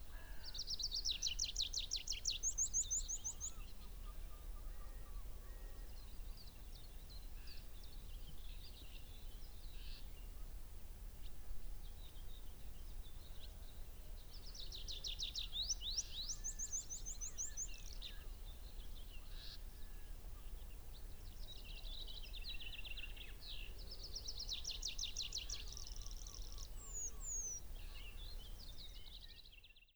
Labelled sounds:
Tree Pipit (Anthus trivialis)
- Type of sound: song